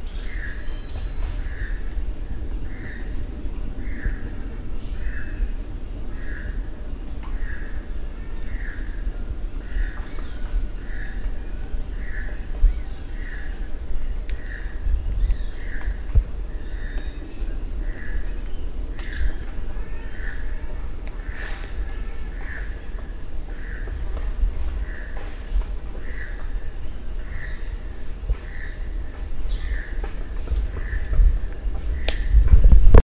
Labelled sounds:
Choco Toucan (Ramphastos brevis)
- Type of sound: song